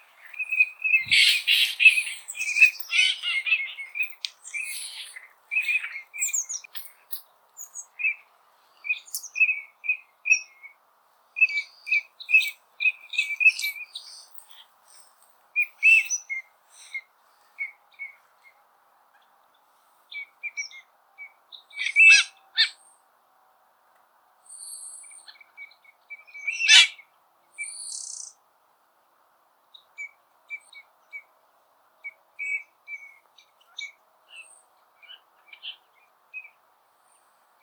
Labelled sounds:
Eurasian Teal (Anas crecca)